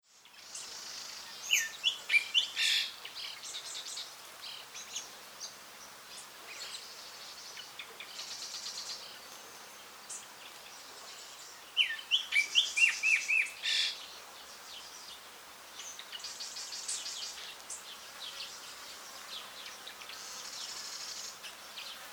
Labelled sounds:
Bullock's Oriole (Icterus bullockii)
- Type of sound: song
- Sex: male
- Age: adult
- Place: Big Break Regional Shoreline (near Oakley), Contra Costa County, California, United States
- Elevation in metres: 0
- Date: 2021-06-12 12:30
- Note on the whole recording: I was directly below the bird while he sang in a eucalyptus tree along a slough. Another BUOR was calling to the left of me. Edited in Audacity; high pass filer and amplified